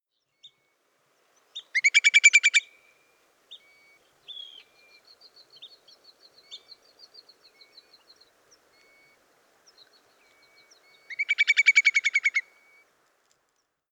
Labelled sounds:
Eurasian Whimbrel (Numenius phaeopus)
- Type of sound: call, flight call
- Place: Falkvåltjänarna, Storsjö, Härjedalen, Sweden
- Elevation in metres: 900
- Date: 2021-07-16 19:46
- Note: Recorded: General observations: Alpine moor with minor bogs, close to a mountain lake. Whimbrel calls while flying. Temperature: 18°C/64.4 °F. No wind. Recording remarks: At breeding ground the low-whistle flight call and alarm call is both often heard. The low-whistle flight call is commonly shorter and more evenly pitched, compare with e.g. XC664129. Other distinguishable species: Sound classification and rendering: NatureGuides, 2020, Birds of Western Palearctic, AppStore; Svensson, Mullarney and Zetterström, 2009, Collins Bird Guide, Second Edition, HarperCollinsPublishers. Recording equipment: Dodotronic Hi-sound Stereo AOL Parabolic Microphone, Sony PCM-A10 Recorder